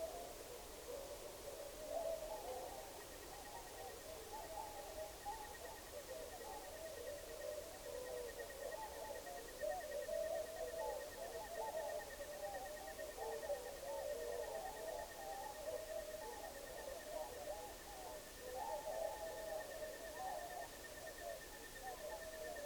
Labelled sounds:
Common Goldeneye (Bucephala clangula)
- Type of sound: flight call, nocturnal flight call
- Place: Tjele, Viborg Municipality, Central Denmark Region, Denmark
- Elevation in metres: 10
- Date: 2022-11-20 21:00